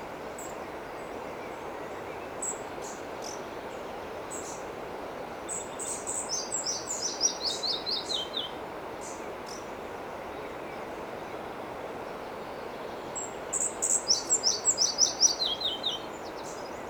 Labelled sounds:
Red-breasted Flycatcher (Ficedula parva)
- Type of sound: song